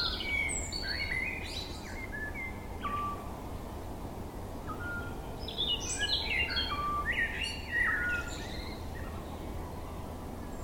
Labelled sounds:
Eurasian Scops Owl (Otus scops)
- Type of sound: song